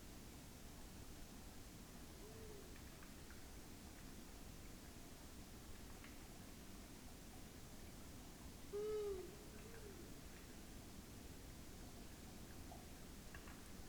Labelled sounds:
Long-eared Owl (Asio otus)